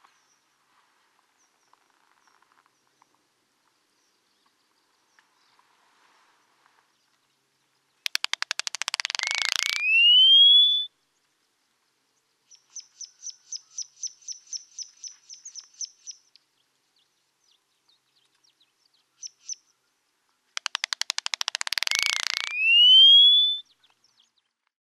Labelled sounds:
Cape Clapper Lark (Mirafra apiata)
- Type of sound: song